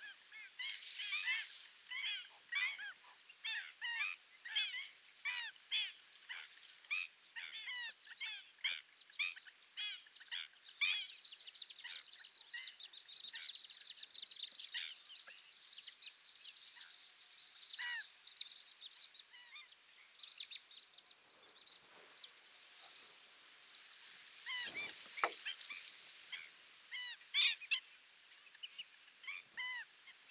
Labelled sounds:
Black-winged Stilt (Himantopus himantopus)
- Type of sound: call